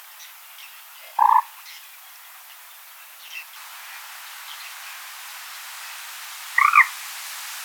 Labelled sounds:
Common Moorhen (Gallinula chloropus)
- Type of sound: call
- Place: Maliuc, Tulcea County, Romania
- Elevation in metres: 0
- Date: 2014-06-28 05:00